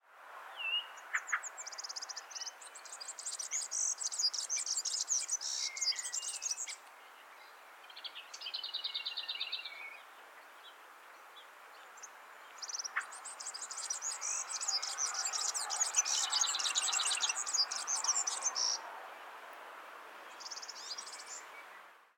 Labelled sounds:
European Serin (Serinus serinus)
- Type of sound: song
- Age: adult
- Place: Głogów (near Ruszowice), głogowski, Województwo dolnośląskie, Poland
- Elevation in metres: 100
- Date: 2022-05-02 18:10
- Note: suburb, such as: XC742817